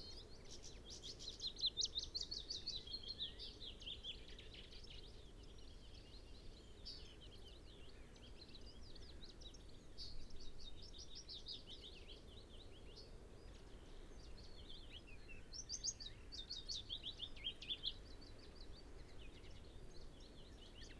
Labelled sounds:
Willow Warbler (Phylloscopus trochilus)
- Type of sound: song